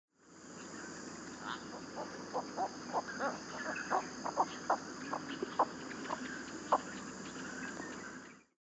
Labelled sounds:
Western Cattle Egret (Bubulcus ibis)
- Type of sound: call
- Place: Bilen Lodge area, Ethiopia
- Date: 2015-12-07 6:30